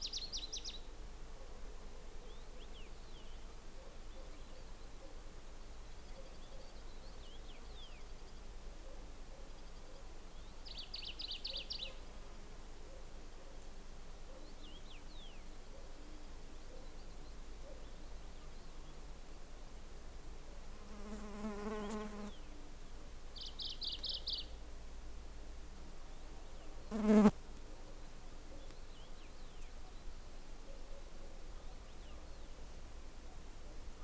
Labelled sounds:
Dusky Warbler (Phylloscopus fuscatus)
- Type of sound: song